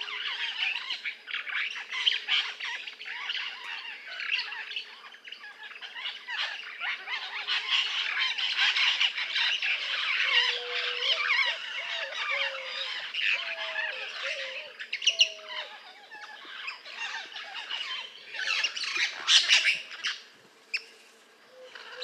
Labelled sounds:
White-fronted Amazon (Amazona albifrons)
- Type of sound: call